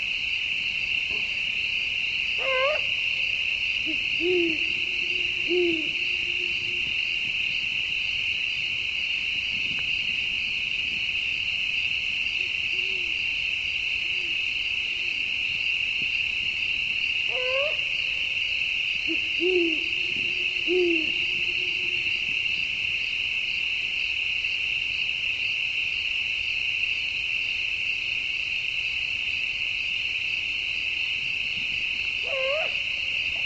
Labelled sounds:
Great Horned Owl (Bubo virginianus)
- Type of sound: call